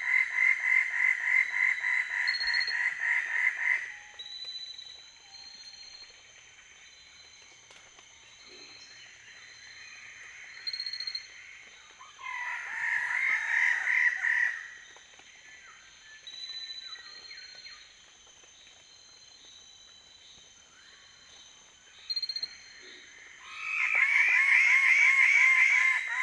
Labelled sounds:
Standardwing (Semioptera wallacii)
- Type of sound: song